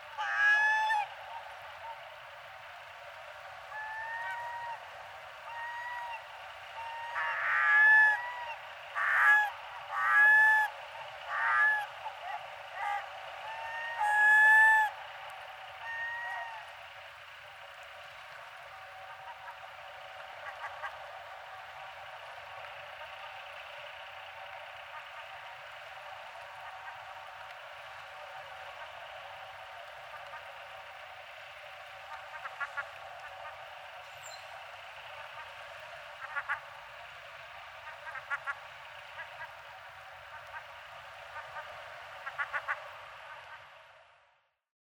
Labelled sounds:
American Herring Gull (Larus smithsonianus)
- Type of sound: call